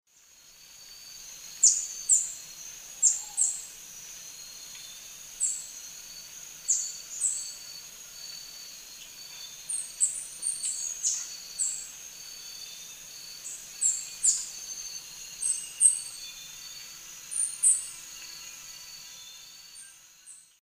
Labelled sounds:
Yellow-green Tanager (Bangsia flavovirens)
- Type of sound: call, calls
- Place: Esmeraldas: Estero Pindiupi area, Cotacachi-Cayapas Ecological Reserve, Ecuador
- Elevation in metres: 550